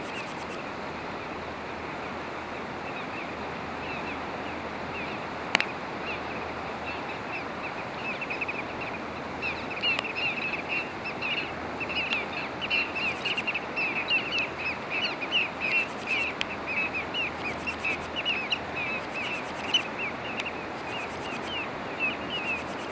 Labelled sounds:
Ruddy Turnstone (Arenaria interpres)
- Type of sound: flight call, nocturnal flight call
- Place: Ouessant, Finistère, Bretagne, France
- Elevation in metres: 30
- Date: 2020-08-17 01:00